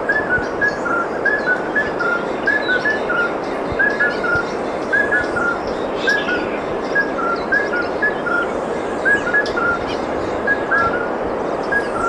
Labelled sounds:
Chestnut-headed Crake (Rufirallus castaneiceps)
- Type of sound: duet